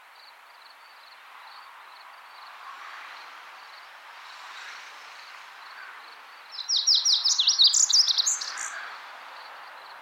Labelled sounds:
Lazuli Bunting (Passerina amoena)
- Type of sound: song